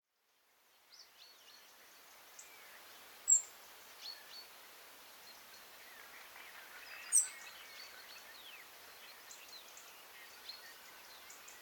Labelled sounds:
European Robin (Erithacus rubecula)
- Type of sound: call, song
- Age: adult
- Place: Valle del Guadiato (near Villaviciosa de Córdoba), Córdoba, Andalucía, Spain
- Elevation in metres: 320
- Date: 2023-11-21
- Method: in the hand